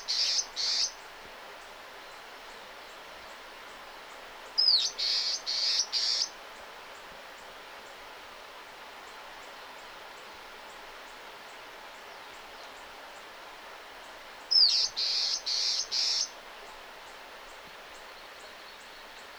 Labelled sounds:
Rufous-tailed Antbird (Drymophila genei)
- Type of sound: song